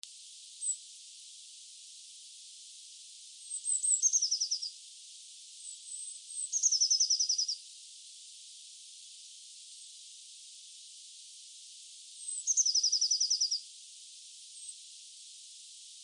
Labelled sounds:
Eurasian Blue Tit (Cyanistes caeruleus)
- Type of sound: song
- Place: augsburg-siebentischwald-ehem. behringer hof, Germany
- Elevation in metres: 500
- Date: 2016-12-13
- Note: in mixed forest -- sound was trapped -: "habi-2"